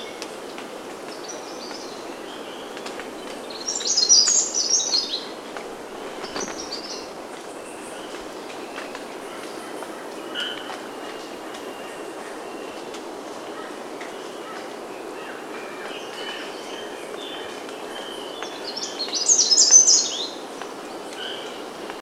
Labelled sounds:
Island Leaf Warbler (Phylloscopus poliocephalus)
- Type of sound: song